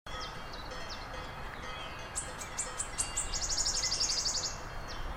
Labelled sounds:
Wood Warbler (Phylloscopus sibilatrix)
- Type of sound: song
- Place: Seedorf, Uri, Uri, Switzerland
- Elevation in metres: 440
- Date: 2015-05-02 11:30
- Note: - this recording is crude - the bird sings on migration in birch trees - weather: sunshine after heavy rain - 4 other Wood Warblers in the circumference of 1 kilometer